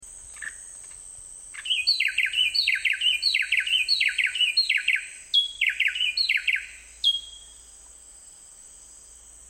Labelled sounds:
Buff-breasted Wren (Cantorchilus leucotis)
- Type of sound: song
- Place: San Lorenzo, Loreto, Peru
- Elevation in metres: 160
- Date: 2013-06-09